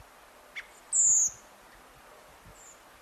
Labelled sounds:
Redwing (Turdus iliacus)
- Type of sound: flight call
- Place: Théville, Manche, Normandie, France
- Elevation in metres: 70
- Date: 2018-11-26 16:30